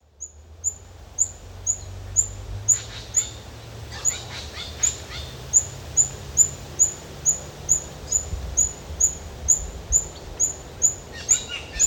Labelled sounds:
Rufous Fantail (Rhipidura rufifrons)
- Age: adult
- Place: Carindale, Brisbane City, Queensland, Australia
- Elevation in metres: 30
- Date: 2022-04-27 17:00